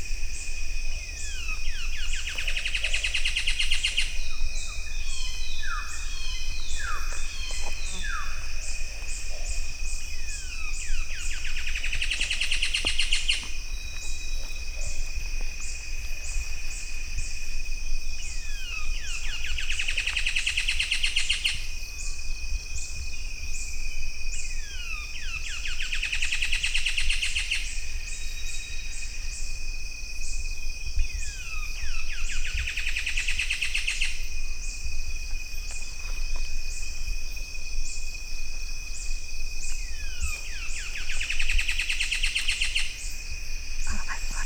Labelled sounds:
Common Paradise Kingfisher (Tanysiptera galatea)
- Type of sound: song
- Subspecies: browningi
- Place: Foli, Halmahera, Indonesia
- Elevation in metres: 130
- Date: 2011-09-12